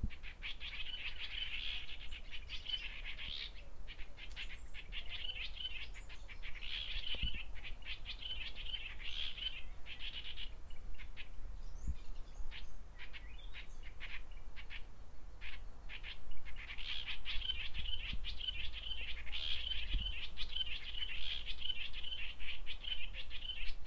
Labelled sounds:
Cape Batis (Batis capensis)